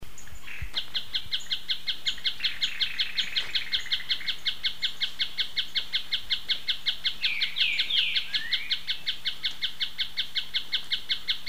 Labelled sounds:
Mouse-colored Tapaculo (Scytalopus speluncae)
- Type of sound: song
- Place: Serra do Mar National Park - Santa Virginia - Sao Paulo State, Brazil
- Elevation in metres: 1000
- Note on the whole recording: playback response - belongs to new taxa S. notorius